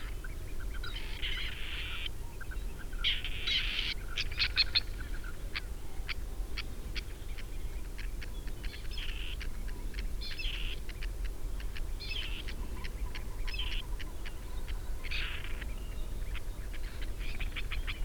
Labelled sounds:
Grey Partridge (Perdix perdix)